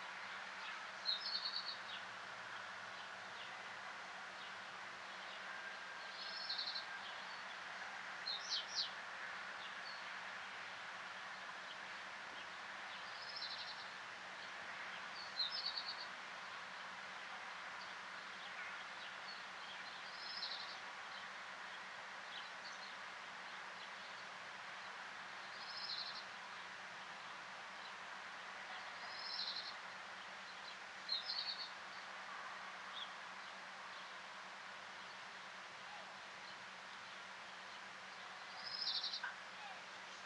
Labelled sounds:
Black Redstart (Phoenicurus ochruros)
- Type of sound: song